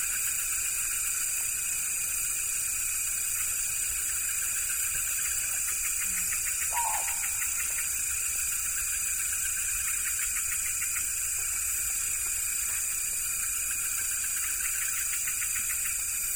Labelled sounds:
Moluccan Scops Owl (Otus magicus)